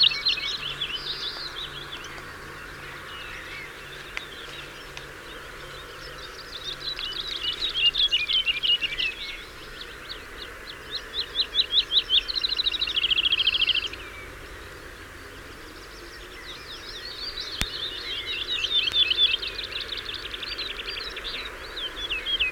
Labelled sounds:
Woodlark (Lullula arborea)
- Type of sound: song